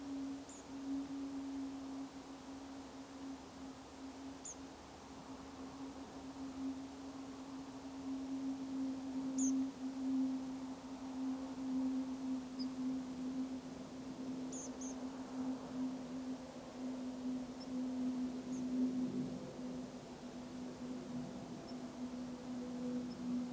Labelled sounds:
Tree Pipit (Anthus trivialis)
- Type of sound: call
- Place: Vouneuil-sur-Vienne, Vienne, Nouvelle-Aquitaine, France
- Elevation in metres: 130
- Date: 2018-08-31 09:00